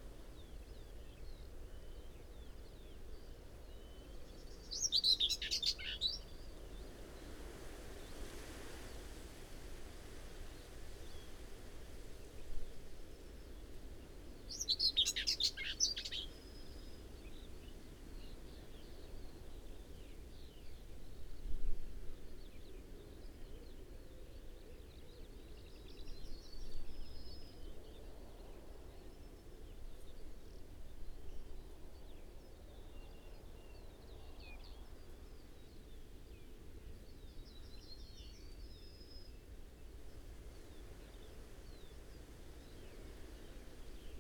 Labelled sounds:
Common Whitethroat (Curruca communis)